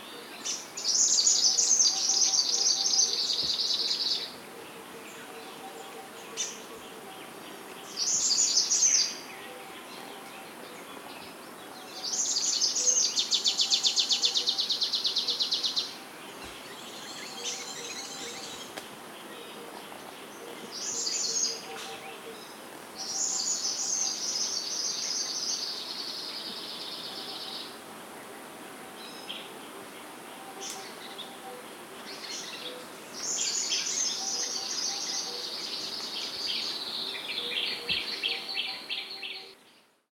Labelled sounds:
Northern Double-collared Sunbird (Cinnyris reichenowi)
- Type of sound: song